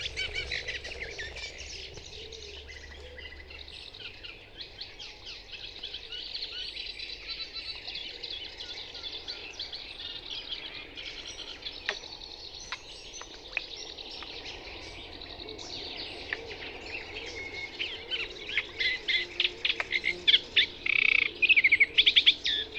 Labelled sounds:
Eurasian Reed Warbler (Acrocephalus scirpaceus)
- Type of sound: song